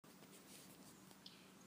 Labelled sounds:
Dartford Warbler (Curruca undata)
- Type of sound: call
- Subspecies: undata
- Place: Punta Mesco, Province of La Spezia, Liguria, Italy
- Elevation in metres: 320
- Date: 2016-11-01 09:30